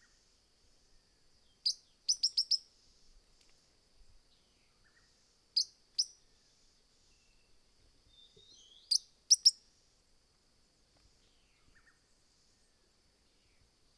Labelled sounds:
Yellow-lored Tody-Flycatcher (Todirostrum poliocephalum)
- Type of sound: song